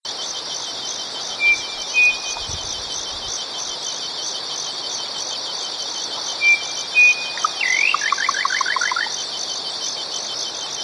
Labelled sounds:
Striped Cuckoo (Tapera naevia)
- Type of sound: song
- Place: Campo de Ademar Dri, costa lago Salto Grande, 7 km al sur de Federación, Entre Ríos, Argentina., Argentina
- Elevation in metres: 36
- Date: 2010-10-22 22:30
- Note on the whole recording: Canta Tapera y Caprimulgus contesta, o viceversa. La grabación total dura 3 min 47 seg, esta es la segunda parte desde los 2 min, es continuación de XC71658 en Caprimulgus parvulus